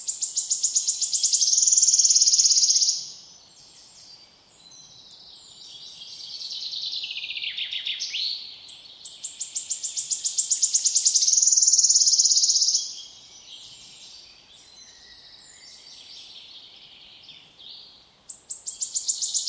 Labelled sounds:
Wood Warbler (Phylloscopus sibilatrix)
- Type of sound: song